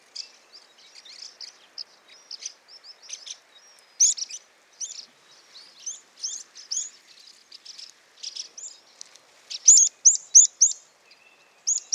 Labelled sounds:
European Rock Pipit (Anthus petrosus)
- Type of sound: call, flight call, social calls
- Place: Île-de-Sein, Finistère, Bretagne, France
- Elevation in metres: 0
- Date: 2020-09-07 08:00